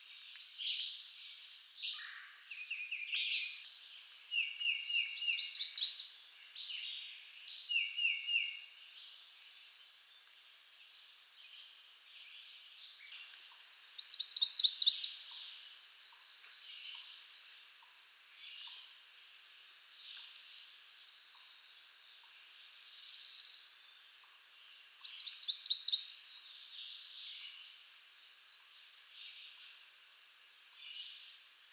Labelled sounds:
American Redstart (Setophaga ruticilla)
- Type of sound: song